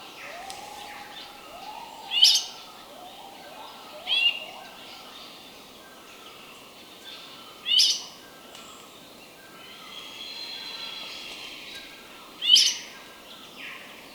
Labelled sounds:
Olive Bulbul (Iole viridescens)